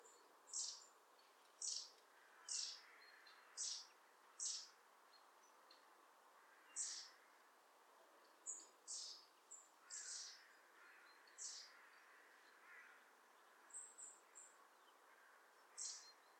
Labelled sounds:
Long-tailed Tit (Aegithalos caudatus)
- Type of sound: call
- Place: Brunehaut, Hainaut, Wallonie, Belgium
- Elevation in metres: 20
- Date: 2021-01-01 15:00